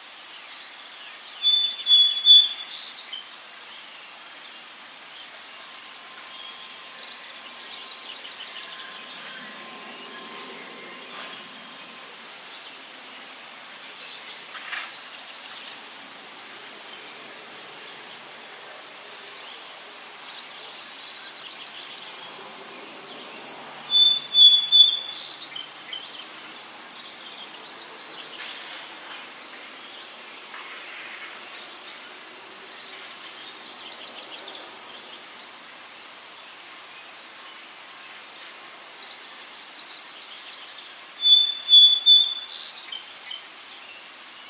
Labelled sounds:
Song Sparrow (Melospiza melodia)
- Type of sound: song